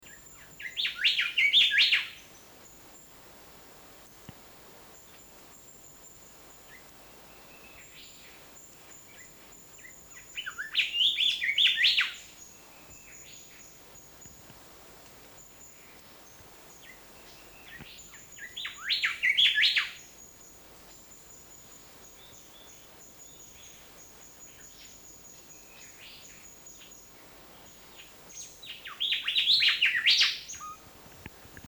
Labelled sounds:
Temotu Whistler (Pachycephala vanikorensis)
- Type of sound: song
- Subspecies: vanikorensis
- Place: Lavaka, Vanikoro, Solomon Islands
- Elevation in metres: 200
- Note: co-ordinates approximate